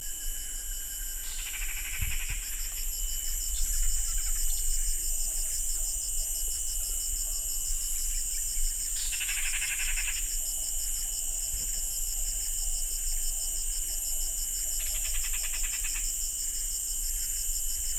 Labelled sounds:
Bold-striped Tit-Babbler (Mixornis bornensis)
- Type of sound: call
- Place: Planted Forests Zone, Wildlife Buffer, Sarawak, Malaysia
- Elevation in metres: 230
- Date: 2011-04-03 8:00